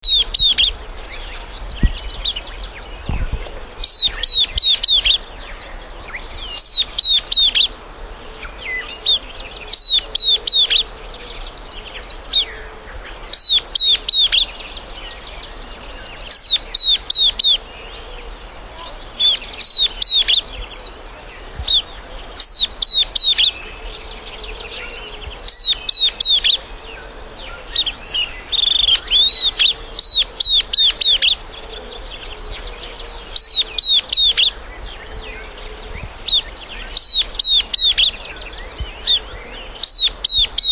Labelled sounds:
Southern Beardless Tyrannulet (Camptostoma obsoletum)
- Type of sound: song
- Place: Distrito de Callahuanca, Provincia de Huarochirí, Lima, Peru
- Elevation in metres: 1600
- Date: 2015-01-20 06:30